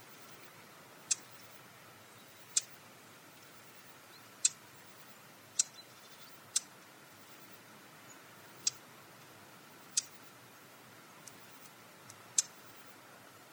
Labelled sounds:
Lesser Whitethroat (Curruca curruca)
- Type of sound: call